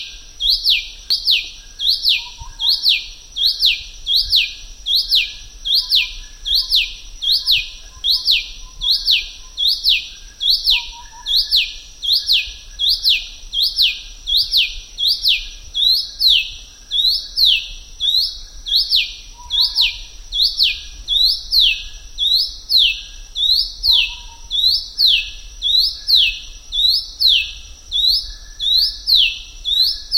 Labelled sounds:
Buff-breasted Babbler (Pellorneum tickelli)
- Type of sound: song
- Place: Chong Yen, Mae Wong, Thailand
- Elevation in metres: 1300
- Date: 2016-06-22 09:00